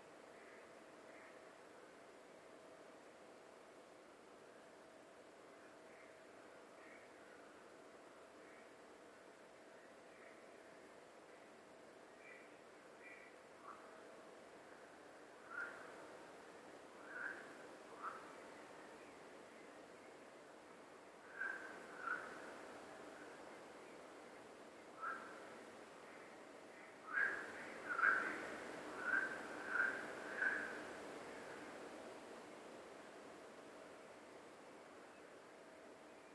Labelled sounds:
Mallard (Anas platyrhynchos)
- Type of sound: call